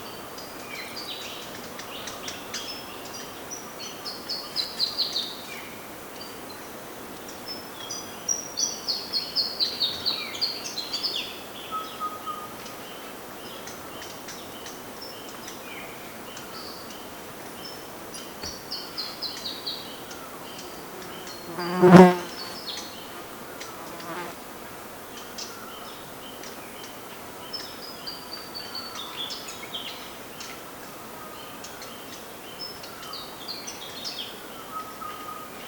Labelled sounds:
Olive Sunbird (Cyanomitra olivacea)
- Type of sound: song
- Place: Vikongwa camp and general area, Ndundulu, Udzungwa Mts, Tanzania
- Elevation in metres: 1510
- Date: 2018-11-04 12:01